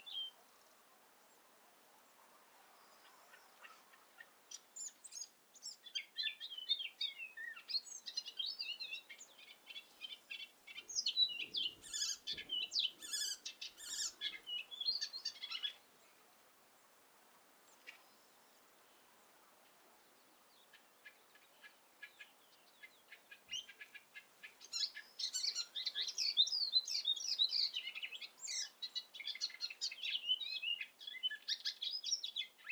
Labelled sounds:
Icterine Warbler (Hippolais icterina)
- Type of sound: song